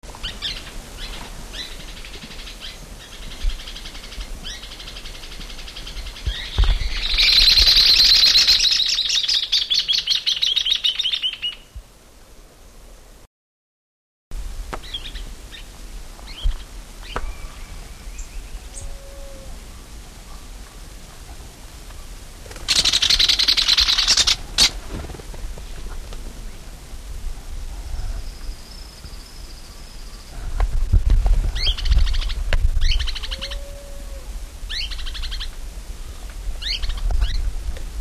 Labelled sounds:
Crested Hornero (Furnarius cristatus)
- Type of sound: call
- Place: Formosa National Reserve, Formosa, Argentina
- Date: 1997-06-15
- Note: A pair. Several kinds of calls